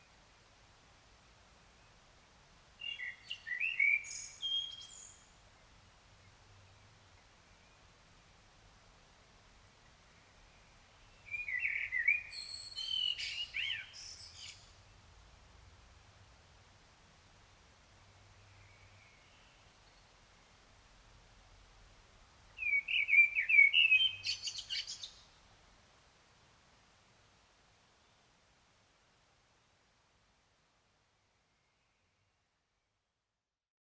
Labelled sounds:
Common Blackbird (Turdus merula)
- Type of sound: song